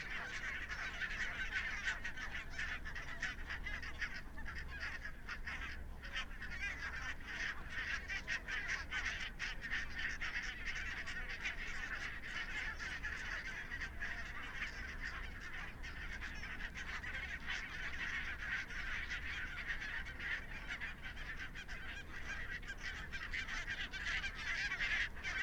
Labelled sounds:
Barnacle Goose (Branta leucopsis)